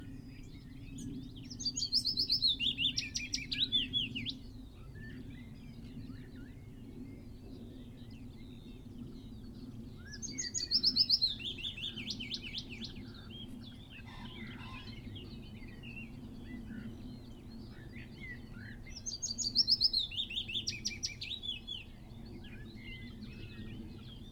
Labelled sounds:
Willow Warbler (Phylloscopus trochilus)
- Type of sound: song
- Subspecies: trochilus
- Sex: male
- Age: adult
- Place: Ryedale District, (near West Lutton), North Yorkshire, England, United Kingdom
- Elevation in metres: 100
- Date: 2021-05-11 07:20
- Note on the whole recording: Willow warbler song ... dpa 4060s clipped to bag wedged in crook of tree to Zoom H5 ... unattended extended unedited recording ... background noise